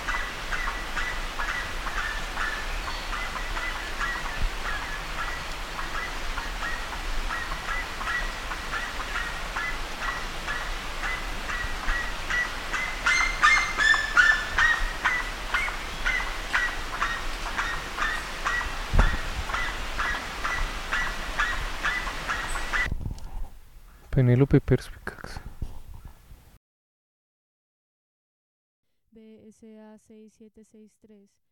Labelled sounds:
Cauca Guan (Penelope perspicax)